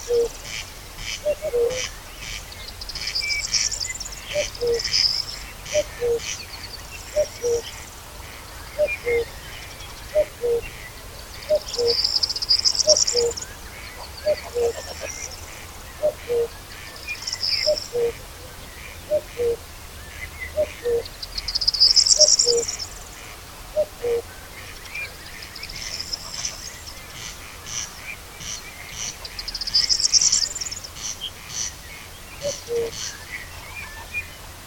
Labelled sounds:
Common Cuckoo (Cuculus canorus)
- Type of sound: song